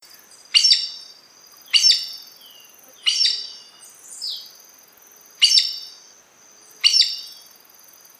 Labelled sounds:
Chestnut-eared Aracari (Pteroglossus castanotis)
- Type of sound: call, song
- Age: adult
- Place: Silvânia, Goiás, Floresta Nacional de Silvânia., Brazil
- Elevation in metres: 950
- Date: 2022-03-11 9:26